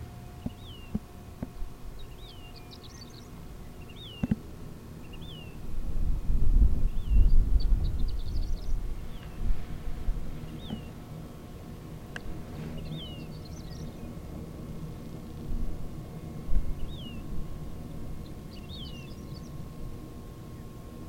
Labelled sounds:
Say's Phoebe (Sayornis saya)
- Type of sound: song
- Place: Kevin Rim, Toole County, Montana, United States
- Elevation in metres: 1200
- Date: 2015-04-20 10:24